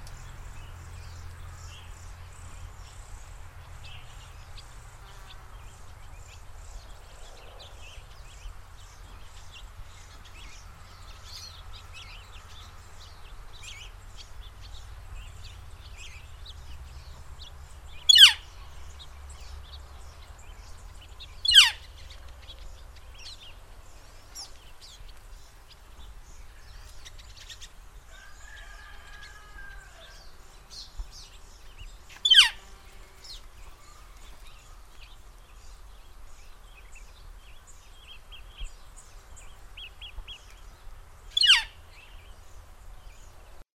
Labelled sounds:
Northern Flicker (Colaptes auratus)
- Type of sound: call